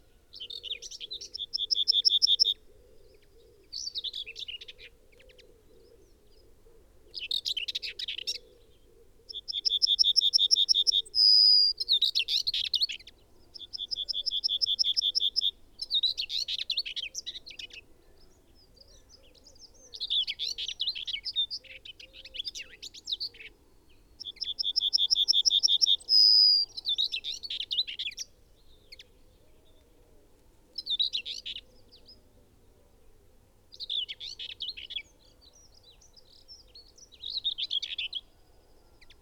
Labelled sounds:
Yellowhammer (Emberiza citrinella)
- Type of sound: song